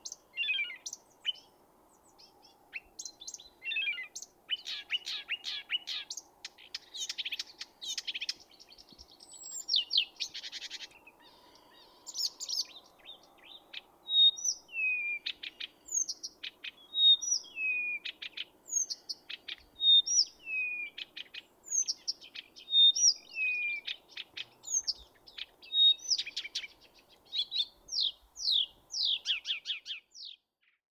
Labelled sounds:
Blyth's Reed Warbler (Acrocephalus dumetorum)
- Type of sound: song